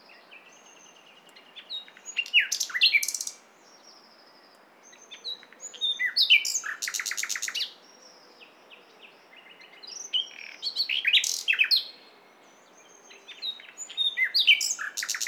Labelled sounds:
Common Nightingale (Luscinia megarhynchos)
- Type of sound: song